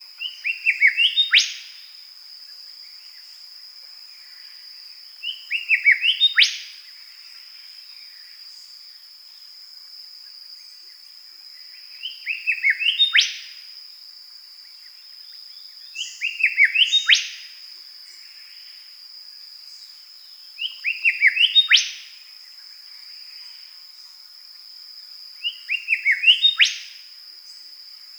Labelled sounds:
Fiji Whistler (Pachycephala vitiensis)
- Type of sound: call
- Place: Cakaudrove, Northern Division, Fiji
- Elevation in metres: 280
- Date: 2017-07-29 06:54